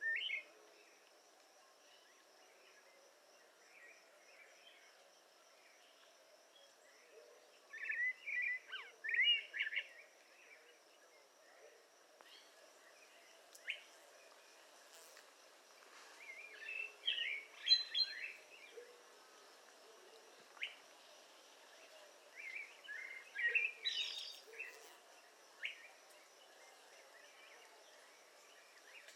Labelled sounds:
Rufous-backed Thrush (Turdus rufopalliatus)
- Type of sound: song